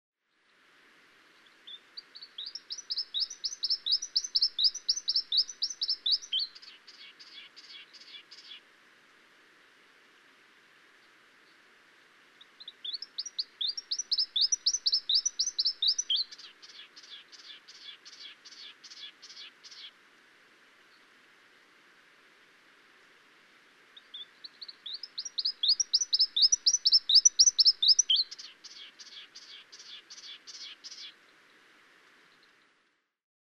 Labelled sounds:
Victorin's Warbler (Cryptillas victorini)
- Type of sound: song
- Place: Bain's Kloof, Wellington, Western Cape, South Africa
- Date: 2017-09-17 14:00